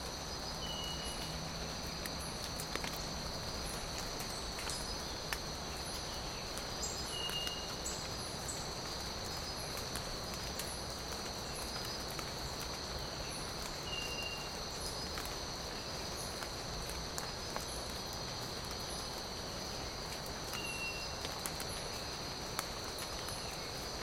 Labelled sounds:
Southern Nightingale-Wren (Microcerculus marginatus)
- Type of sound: song
- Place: Bosques de Bavaria, Villavicencio, Meta, Colombia
- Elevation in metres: 650
- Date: 2015-07-12 07:00